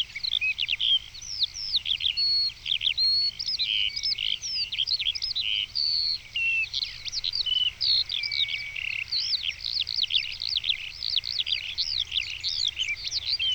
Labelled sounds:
Eurasian Skylark (Alauda arvensis)
- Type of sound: song